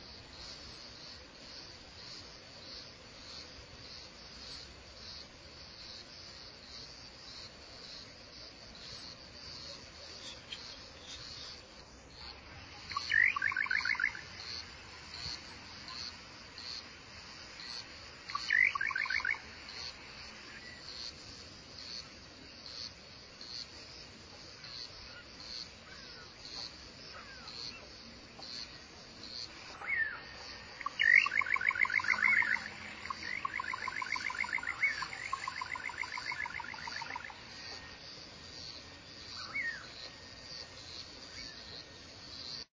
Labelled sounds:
Little Nightjar (Setopagis parvula)